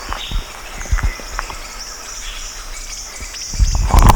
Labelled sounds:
Pacific Parrotlet (Forpus coelestis)
- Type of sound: call
- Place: Jorupe Reserve, east of Macara, Loja, Ecuador
- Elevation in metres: 600
- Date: 1996-11-18